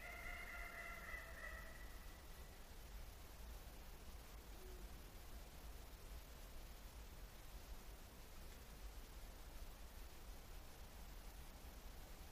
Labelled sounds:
Eurasian Eagle-Owl (Bubo bubo)